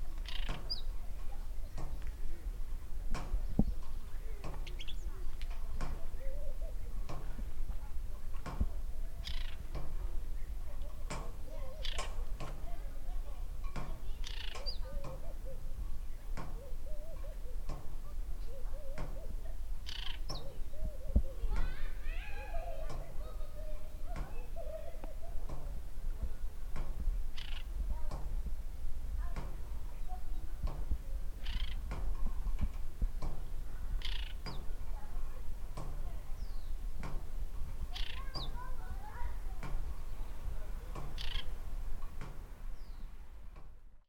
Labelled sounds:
Little Rock Thrush (Monticola rufocinereus)
- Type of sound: call